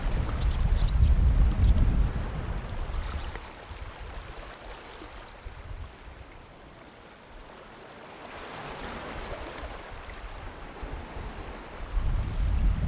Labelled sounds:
Purple Sandpiper (Calidris maritima)
- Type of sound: call
- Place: Belmar Bridge (near Belmar), Monmouth County, New Jersey, United States
- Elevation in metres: 0
- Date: 2020-12-30 12:00